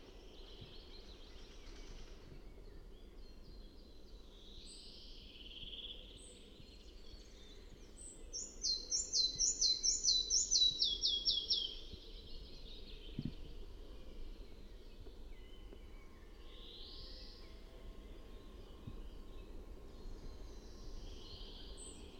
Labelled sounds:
Red-breasted Flycatcher (Ficedula parva)
- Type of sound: song